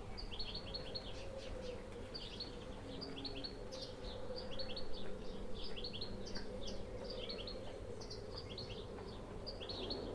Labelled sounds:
European Goldfinch (Carduelis carduelis)
- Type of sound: song